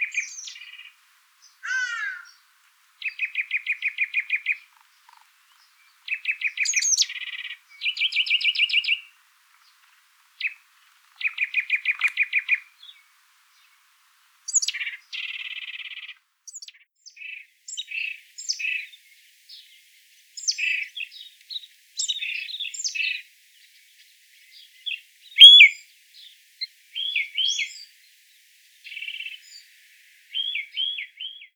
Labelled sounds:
Ashy Tit (Melaniparus cinerascens)